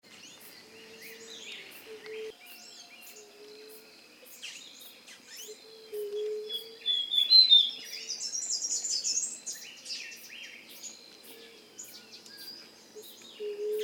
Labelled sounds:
White-tipped Dove (Leptotila verreauxi)
- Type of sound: song
- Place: Vilcambamba, Ecuador
- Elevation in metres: 1700
- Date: 2014-12-17 07:30